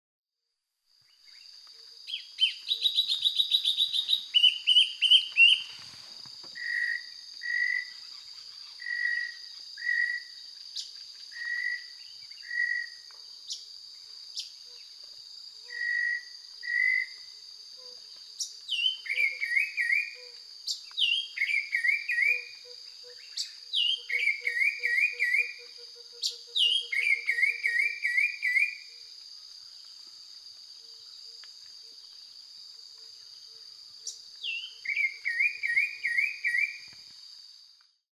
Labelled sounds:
Rüppell's Robin-Chat (Cossypha semirufa)
- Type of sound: song
- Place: Arusha National Park, Arusha, Tanzania
- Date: 2019-11-08 07:30